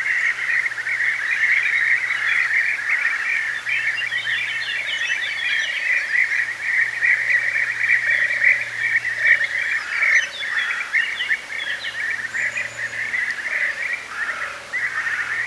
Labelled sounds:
European Bee-eater (Merops apiaster)
- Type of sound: song